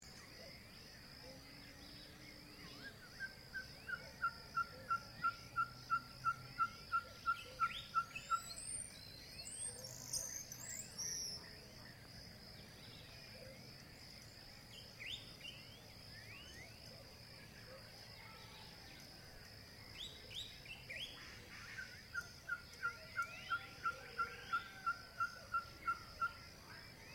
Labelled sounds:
Ferruginous Pygmy Owl (Glaucidium brasilianum)
- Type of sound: song
- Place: Rancho Primavera, El Tuito, Jalisco, Mexico
- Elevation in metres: 587
- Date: 2010-05-23 8:57